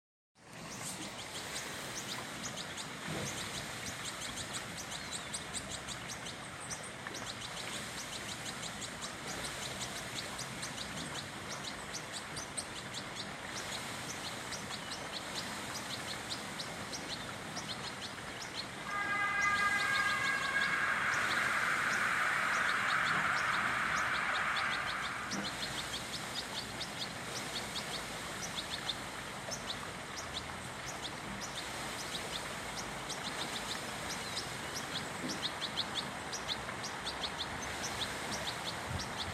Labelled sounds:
European Goldfinch (Carduelis carduelis)
- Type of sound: call
- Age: juvenile
- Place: Observatorielunden (near Stockholm), Stockholm Municipality, Stockholms län, Sweden
- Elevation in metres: 40
- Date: 2020-09-06 09:00
- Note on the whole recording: Recording not modified.A small waterfall in the park is heard,rather loud,in the background